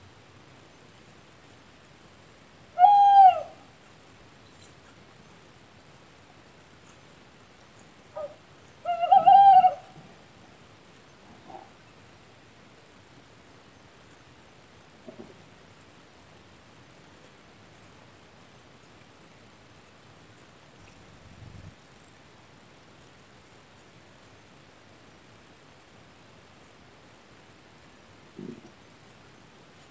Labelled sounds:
Tawny Owl (Strix aluco)
- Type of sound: call
- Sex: male
- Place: Saint-Arailles, Gers, Occitanie, France
- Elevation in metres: 240
- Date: 2021-02-04 19:00
- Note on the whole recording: Rainy